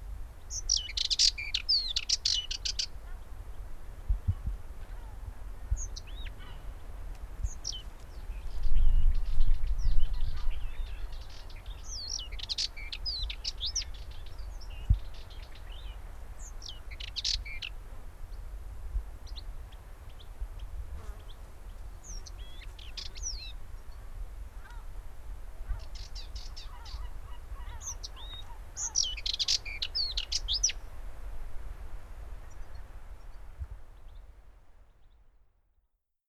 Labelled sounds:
Sardinian Warbler (Curruca melanocephala)
- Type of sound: song